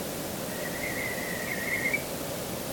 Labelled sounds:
Western Barn Owl (Tyto alba)
- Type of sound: nocturnal flight call
- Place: Great Britain (near Leeds), West Yorkshire, England, United Kingdom
- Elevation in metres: 110
- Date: 2021-05-31 02:30
- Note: Sound recorded over home Bramley near Leeds. Filtered background out. The call could be heard very very faintly some 30 seconds before the main call, I didn't include that on this recording